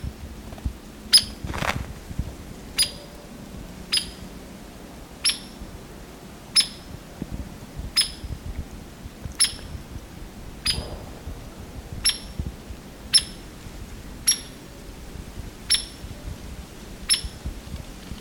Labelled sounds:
Hairy Woodpecker (Leuconotopicus villosus)
- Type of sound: call